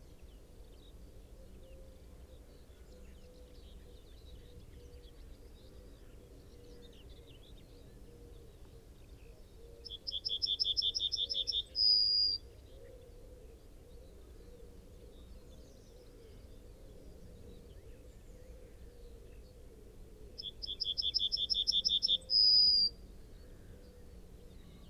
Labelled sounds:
Yellowhammer (Emberiza citrinella)
- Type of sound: song